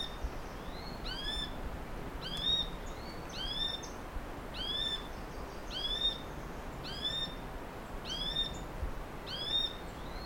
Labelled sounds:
Rufous Spinetail (Synallaxis unirufa)
- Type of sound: song